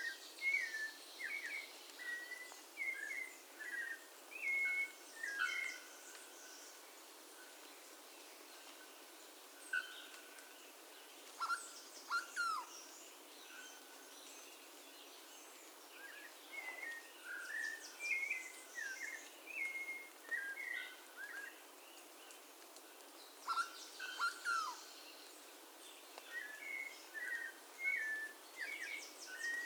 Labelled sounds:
Hooded Berryeater (Carpornis cucullata)
- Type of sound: song